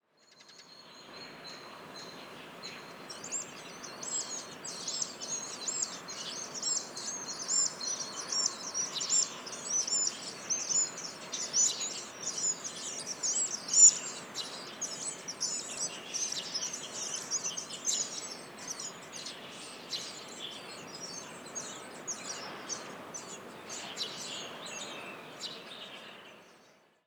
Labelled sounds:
Chinese Blackbird (Turdus mandarinus)
- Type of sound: begging call
- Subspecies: mandarinus
- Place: Tianlin Community, Shanghai, China
- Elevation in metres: 10
- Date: 2023-04-10 11:07